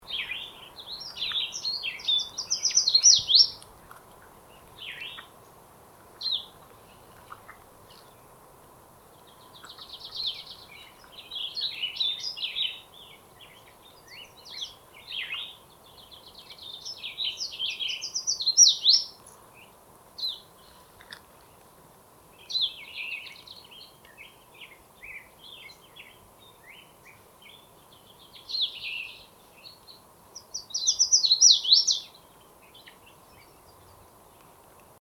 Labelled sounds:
Red-faced Warbler (Cardellina rubrifrons)
- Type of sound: song
- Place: Ramsey Vista Campground, Carr Canyon, AZ, United States
- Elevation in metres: 2200
- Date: 2021-05-20 10:00